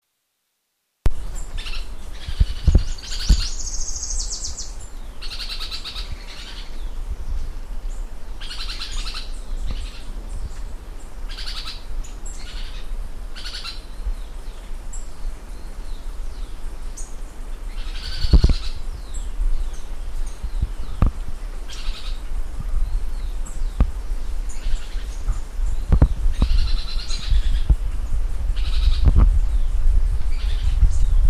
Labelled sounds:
Western Fire-eye (Pyriglena maura)
- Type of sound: call
- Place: Peroles, La Esperanza, Yambrasbamba district, Amazonas, Peru
- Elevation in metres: 1900
- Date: 2008-08-17
- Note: alarm calls in response to pishing